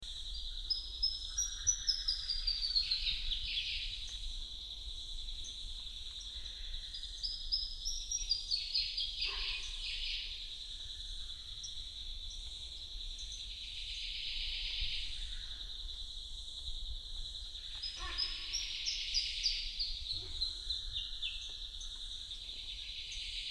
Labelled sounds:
Olive Sunbird (Cyanomitra olivacea)
- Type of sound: song
- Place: Amani Mountain Reserve, Tanga, Tanzania
- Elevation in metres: 1100
- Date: 1999-09-11 06:45